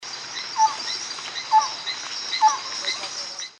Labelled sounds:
Amazonian Antpitta (Hylopezus berlepschi)
- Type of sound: song
- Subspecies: yessupi
- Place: Reserva Extrativista Alto Juruá. Foz do Tejo, Brazil
- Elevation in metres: 225
- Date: 1999-09-27 16:00
- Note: Single bird seen on ground in large bush with open understorey, in village